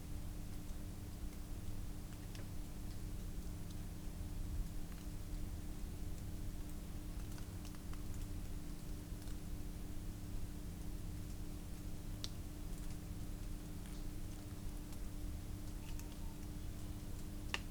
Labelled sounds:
Tawny Owl (Strix aluco)
- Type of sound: call